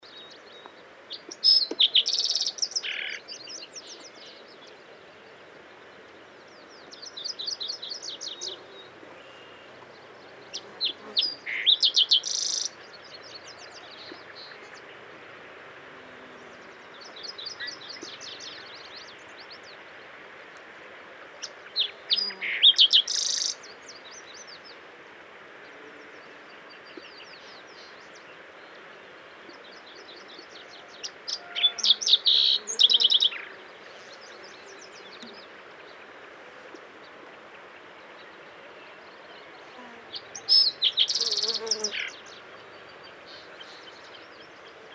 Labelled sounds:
Green-tailed Towhee (Pipilo chlorurus)
- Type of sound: song
- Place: Cottonwood Ranch, Elko County, Nevada, United States
- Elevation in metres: 1800
- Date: 2019-06-12 10:14